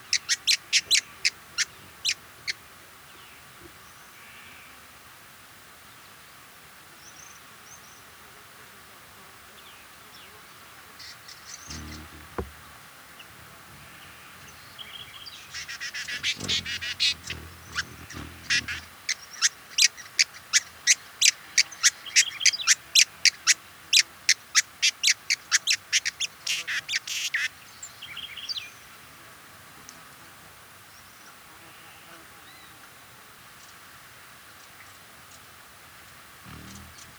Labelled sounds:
Hooded Visorbearer (Augastes lumachella)